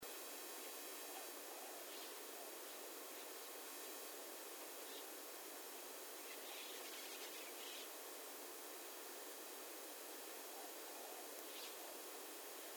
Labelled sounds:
Spotted Dove (Spilopelia chinensis)
- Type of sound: song
- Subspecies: chinensis
- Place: Myanmar near Bagan (within 10km), Myanmar
- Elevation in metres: 100
- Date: 2014-12-02 16:45